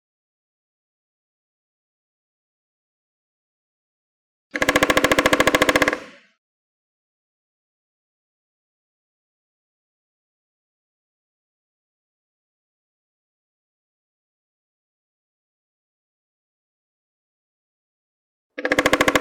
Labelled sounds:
Eurasian Three-toed Woodpecker (Picoides tridactylus)
- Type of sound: drumming